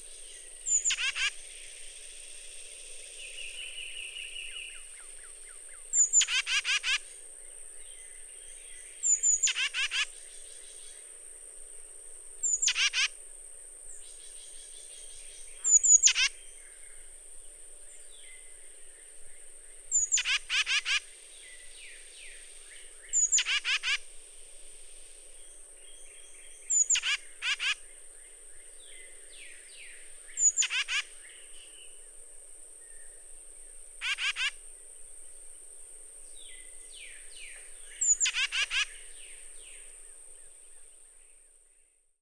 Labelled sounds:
Black-crested Titmouse (Baeolophus atricristatus)